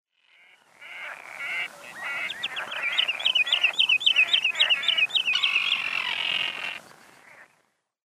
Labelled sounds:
Wood Sandpiper (Tringa glareola)
- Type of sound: song
- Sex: male
- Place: Gorbacz Nature Reserve, Podlaskie Voivodeship, Poland
- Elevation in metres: 140
- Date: 2017-05-14 16:30